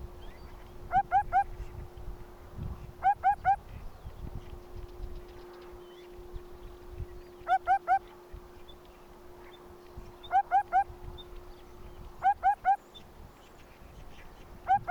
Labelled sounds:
Eurasian Hoopoe (Upupa epops)